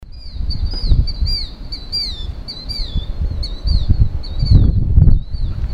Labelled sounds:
Killdeer (Charadrius vociferus)
- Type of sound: flight call, song
- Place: Baie-du-Febvre, Nicolet-Yamaska, Québec, Canada
- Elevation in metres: 10
- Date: 2015-04-03 14:00